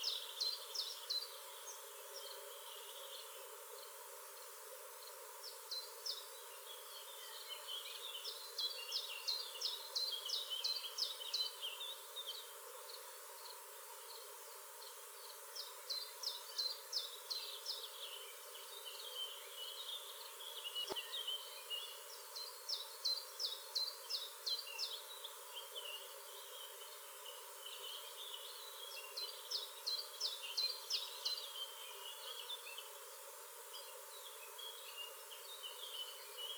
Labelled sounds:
Common Chiffchaff (Phylloscopus collybita)
- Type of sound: song